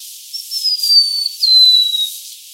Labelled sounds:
Buff-breasted Mountain Tanager (Dubusia taeniata)
- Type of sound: song
- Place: Cajamarca, Tolima, Colombia
- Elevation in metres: 2900
- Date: 2013-03-25 09:00
- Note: Ref OHM366. One individual singing in high mountain forest edge dominated by Chusquea sp. I don´t see the bird